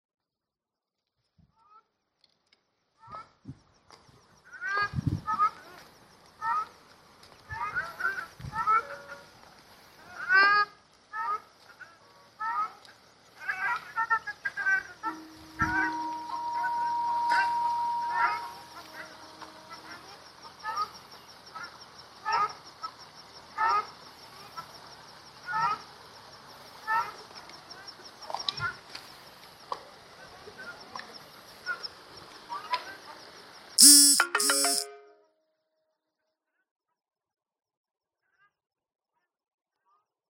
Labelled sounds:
Ruddy Shelduck (Tadorna ferruginea)
- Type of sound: alarm call, call
- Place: Pimprisekam, Jalgaon, Maharashtra, India
- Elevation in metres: 190
- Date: 2017-03-04